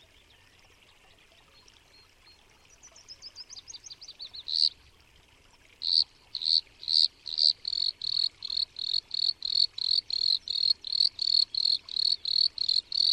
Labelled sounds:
Bluethroat (Luscinia svecica)
- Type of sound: song